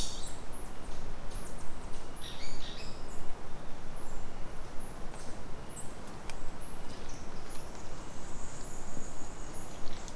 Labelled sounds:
Crested Ant Tanager (Habia cristata)
- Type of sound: song